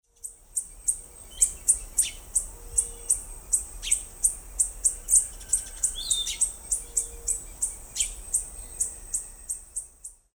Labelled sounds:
Bananaquit (Coereba flaveola)
- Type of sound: call
- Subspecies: intermedia
- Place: Esmeraldas: Playa de Oro, village and vicinity, Río Santiago, Ecuador
- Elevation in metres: 60
- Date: 1997-11-22